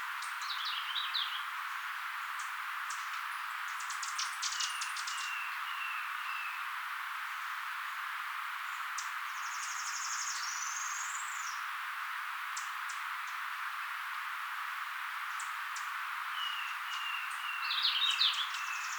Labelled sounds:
Ashy-throated Bush Tanager (Chlorospingus canigularis)
- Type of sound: song